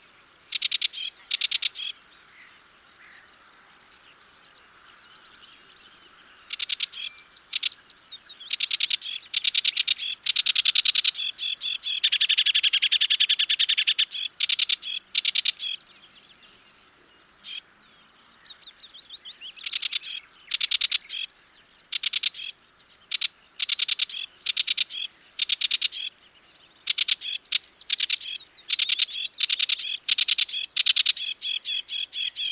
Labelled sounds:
Sedge Warbler (Acrocephalus schoenobaenus)
- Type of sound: song